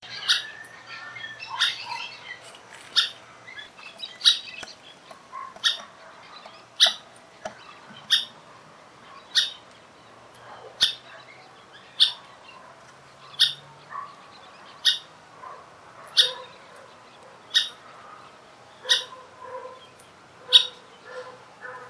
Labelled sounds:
Little Woodpecker (Veniliornis passerinus)
- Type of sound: call
- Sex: female
- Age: adult
- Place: Reserva do Setor Sítio de Recreio Caraíbas-Goiânia, Goiás, Brazil
- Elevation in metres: 750
- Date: 2020-06-14 17:36